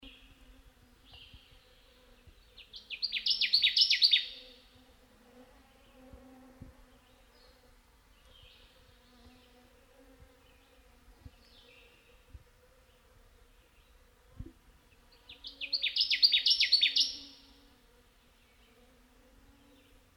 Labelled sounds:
Connecticut Warbler (Oporornis agilis)
- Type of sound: song
- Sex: male
- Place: Wood Buffalo, Division No. 16, Alberta, Canada
- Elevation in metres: 550
- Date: 2014-06-27 06:28
- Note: Sang on lower branches of an alder (~1 m off ground) then went to ground and lost sight. Edits to recording using Adobe Audition: noise reduction process from 0-1000 Hz to eliminate mosquitoes (50% at -10 dB). Hiss reduction process over the entire recording to eliminate wind and static (-5 dB)